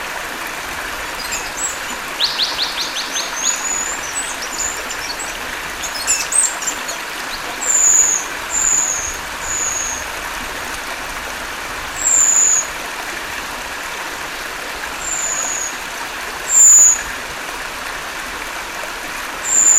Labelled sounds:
Sri Lanka Whistling Thrush (Myophonus blighi)
- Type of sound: call, song
- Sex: male
- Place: Nuwara Eliya, Nuwara Eliya, Central Province, Sri Lanka
- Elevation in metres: 2000
- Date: 2007-03-15 07:15
- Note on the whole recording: One male seen, but two birds heard calling. Weak song heard in background